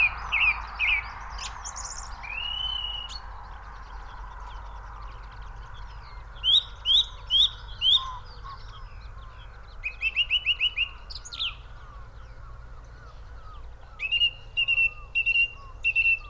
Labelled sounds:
Song Thrush (Turdus philomelos)
- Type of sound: song